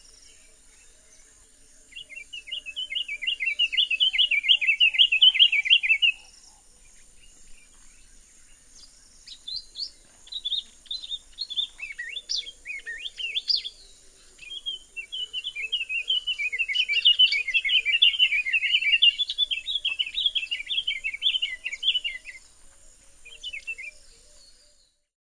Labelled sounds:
Grey Longbill (Macrosphenus concolor)
- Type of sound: song